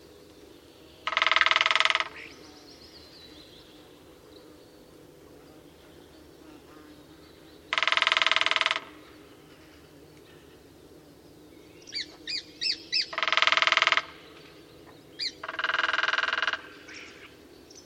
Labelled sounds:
Lesser Spotted Woodpecker (Dryobates minor)